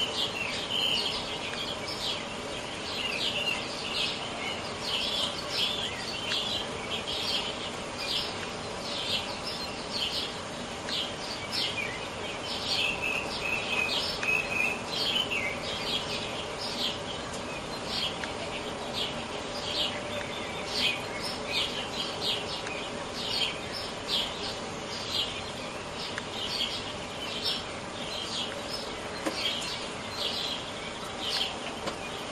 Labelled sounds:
Song Thrush (Turdus philomelos)
- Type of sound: song